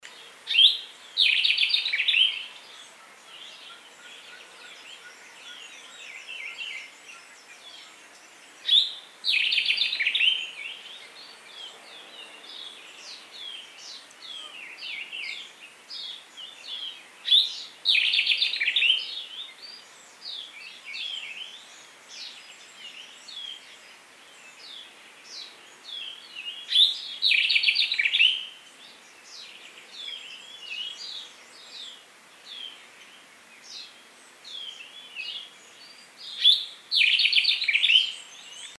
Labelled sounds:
Sombre Greenbul (Andropadus importunus)
- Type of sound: song
- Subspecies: importunus
- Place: Kirstenbosch Botanical Garden, Cape Town, Western Cape, South Africa
- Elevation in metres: 130
- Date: 2019-10-17 11:07